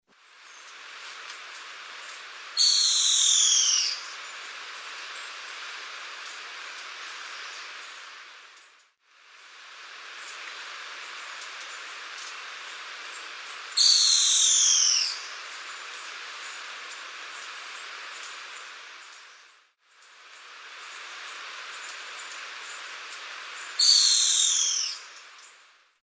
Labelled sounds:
Rufous-headed Pygmy Tyrant (Pseudotriccus ruficeps)
- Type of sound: call
- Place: Napo: upper Cordillera de los Huacamayos, Ecuador
- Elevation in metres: 2200